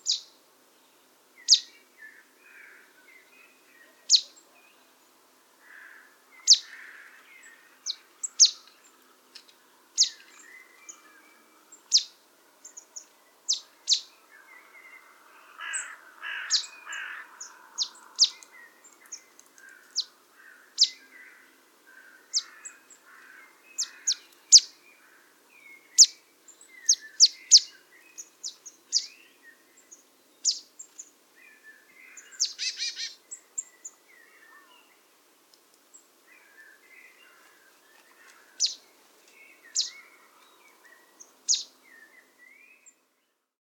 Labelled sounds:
Marsh Tit (Poecile palustris)
- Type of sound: song